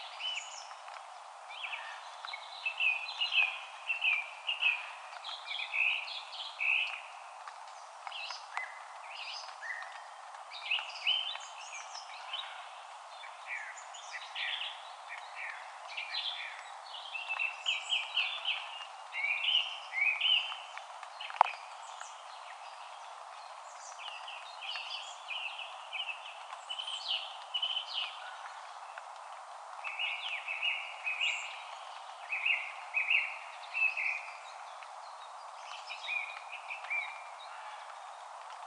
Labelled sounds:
Song Thrush (Turdus philomelos)
- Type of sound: song